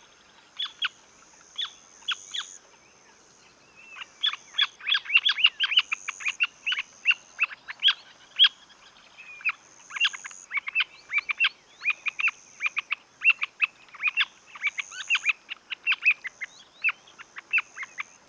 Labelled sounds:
Semipalmated Plover (Charadrius semipalmatus)
- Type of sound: call